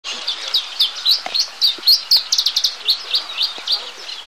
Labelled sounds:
Iberian Chiffchaff (Phylloscopus ibericus)
- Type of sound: song
- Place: Titchwell RSPB, United Kingdom
- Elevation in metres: 5
- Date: 2010-04-30 10:00
- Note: A vagrant male